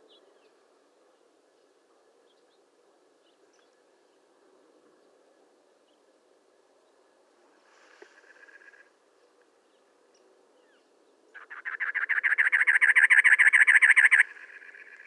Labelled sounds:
Cactus Wren (Campylorhynchus brunneicapillus)